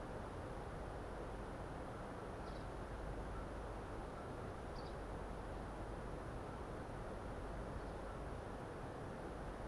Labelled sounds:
White Wagtail (Motacilla alba)
- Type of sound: nocturnal flight call
- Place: Gausdal, Innlandet, Norway
- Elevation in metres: 1100
- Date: 2020-08-02 4:52